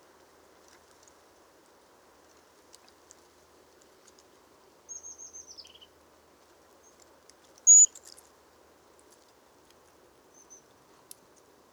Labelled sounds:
European Crested Tit (Lophophanes cristatus)
- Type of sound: call